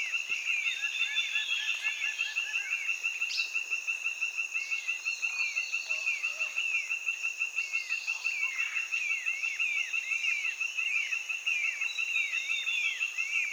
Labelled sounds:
Ihering's Antwren (Myrmotherula iheringi)